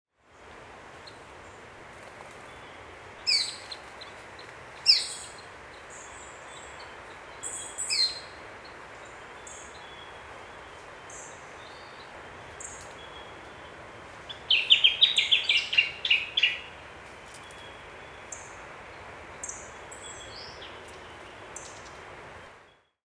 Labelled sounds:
Yellow-faced Honeyeater (Caligavis chrysops)
- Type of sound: call, song
- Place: Royal National Park (near Lilyvale), New South Wales, Australia
- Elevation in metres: 240
- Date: 2019-08-05 07:30